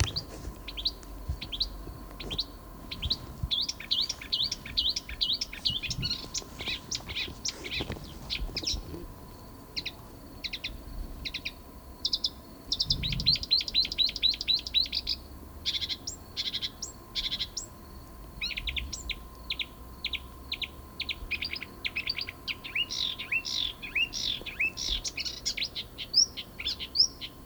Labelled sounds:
Marsh Warbler (Acrocephalus palustris)
- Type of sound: song